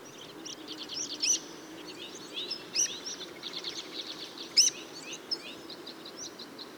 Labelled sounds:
Water Pipit (Anthus spinoletta)
- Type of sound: flight call
- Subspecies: spinoletta
- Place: Grainau, Oberbayern, Bayern, Germany
- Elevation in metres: 800
- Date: 2014-07-19